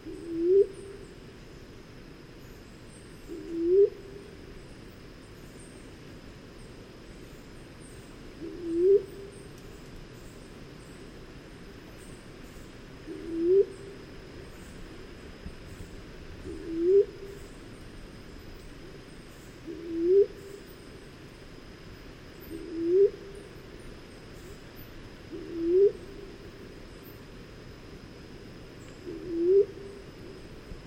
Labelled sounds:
Red-eared Fruit Dove (Ptilinopus fischeri)
- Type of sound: song